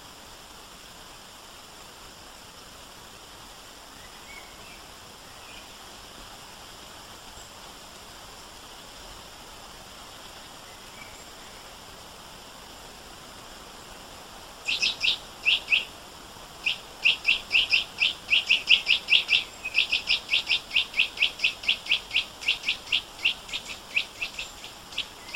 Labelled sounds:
Eurasian Golden Oriole (Oriolus oriolus)
- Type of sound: song